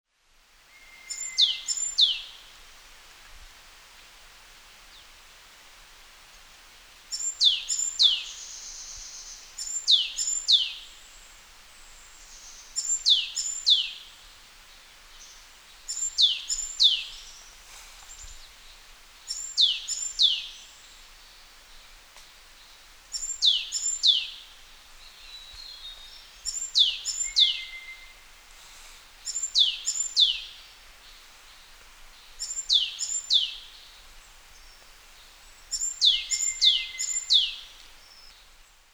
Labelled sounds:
Green-backed Tit (Parus monticolus)
- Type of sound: song
- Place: Anmashan, Taiwan
- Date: 2008-03-04